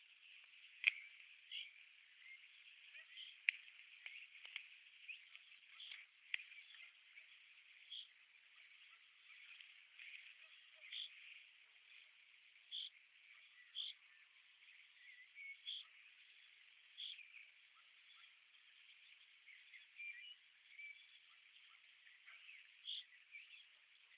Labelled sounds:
Common Chaffinch (Fringilla coelebs)
- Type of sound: call
- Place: Verkių seniūnija (near Vilnius), Vilniaus miesto savivaldybė, Vilnius County, Lithuania
- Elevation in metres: 110
- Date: 2012-05-20 17:00
- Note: The recording was slightly modified, filtered with a high pass (about 2000 hz), recording taking with a mobile phone (Sony-E k800i), therefore a range of frequencies lost and quality not very high